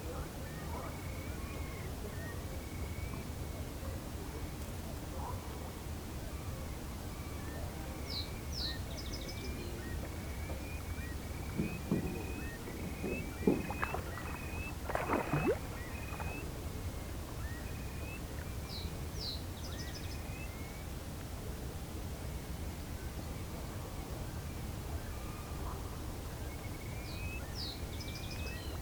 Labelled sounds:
Common Reed Bunting (Emberiza schoeniclus)
- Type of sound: song